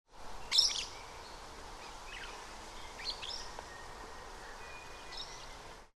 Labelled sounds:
Musk Lorikeet (Glossopsitta concinna)
- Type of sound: call
- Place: One Eye State Forest, Heathcote, Victoria, Australia
- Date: 2023-10-15 14:00